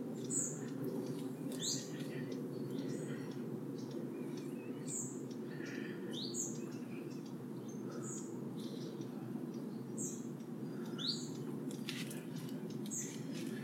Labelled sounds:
Spotted Flycatcher (Muscicapa striata)
- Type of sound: call